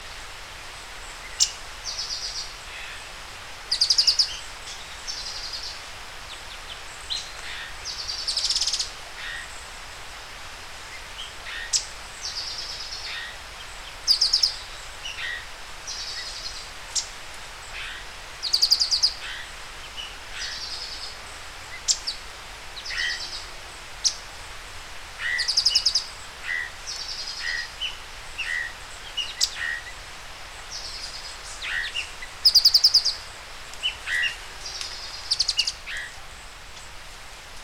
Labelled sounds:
Streak-capped Antwren (Terenura maculata)
- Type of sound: call
- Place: Ubatuba - Pica Pau area, Sao Paulo, Brazil
- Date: 2004-07-23 16:00
- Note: ID certainty 90%. (Archiv. tape 323 side B track 2 seq. B)